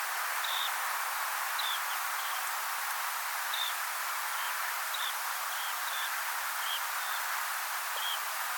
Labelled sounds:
Dunlin (Calidris alpina)
- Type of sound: flight call, nocturnal flight call
- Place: Arrondissement de Villefranche-sur-Saône (near Arnas), Rhône, Auvergne-Rhône-Alpes, France
- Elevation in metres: 190
- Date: 2021-08-26 05:00